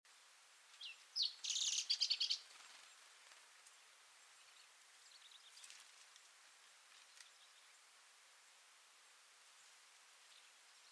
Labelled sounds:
Green-tailed Towhee (Pipilo chlorurus)
- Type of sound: song
- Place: Round Valley, Chiricahua Mountains, Cochise Co., Arizona, United States
- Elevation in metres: 1300
- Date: 2008-09-29 07:46
- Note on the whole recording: wintering bird (or migrant); Individual No 4, 2nd cut